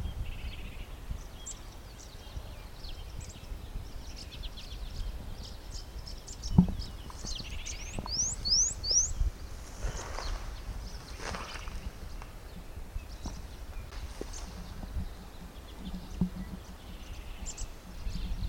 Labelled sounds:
Cape Penduline Tit (Anthoscopus minutus)
- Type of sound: call